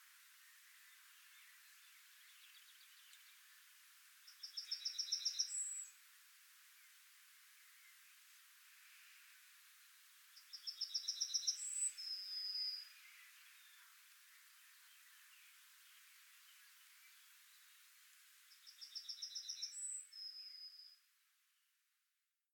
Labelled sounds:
Yellowhammer (Emberiza citrinella)
- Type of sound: song